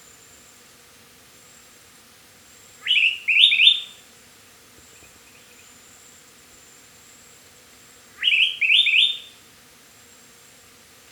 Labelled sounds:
Helmeted Manakin (Antilophia galeata)
- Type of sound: song